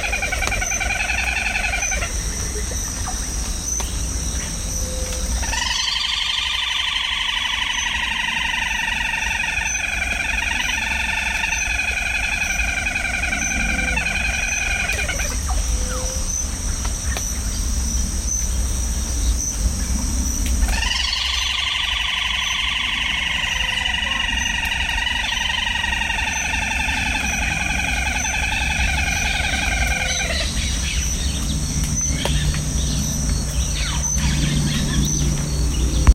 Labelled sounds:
Black-banded Crake (Laterallus fasciatus)
- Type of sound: song